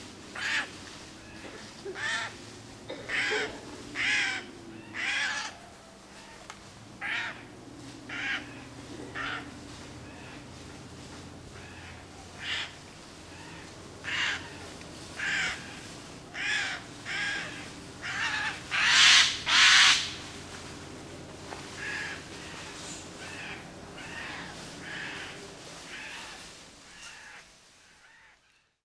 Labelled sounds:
Eurasian Jay (Garrulus glandarius)
- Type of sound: call